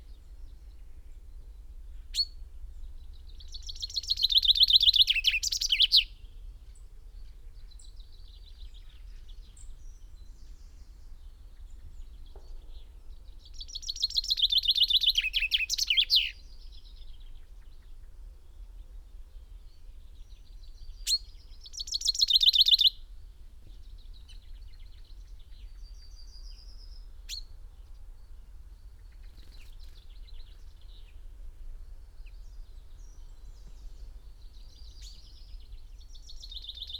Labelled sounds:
Common Chaffinch (Fringilla coelebs)